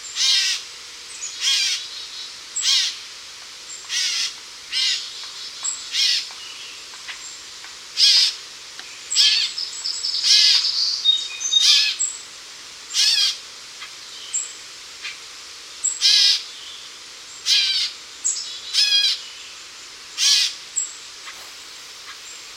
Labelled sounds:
Grey Catbird (Dumetella carolinensis)
- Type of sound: call